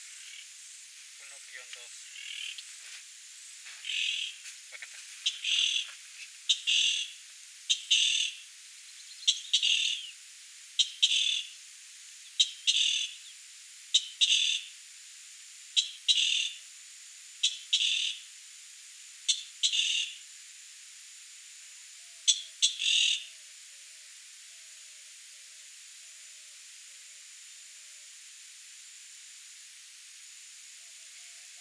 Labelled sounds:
Ridgway's Rail (Rallus obsoletus)
- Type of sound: alarm call
- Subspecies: levipes
- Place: Topolobampo, Ahome, Sinaloa, Mexico
- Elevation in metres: 40
- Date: 2020-06-09 07:00